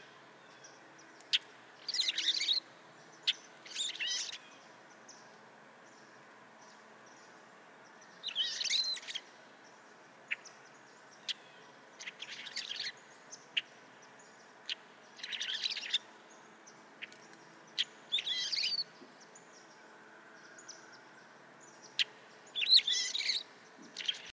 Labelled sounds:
Rusty Blackbird (Euphagus carolinus)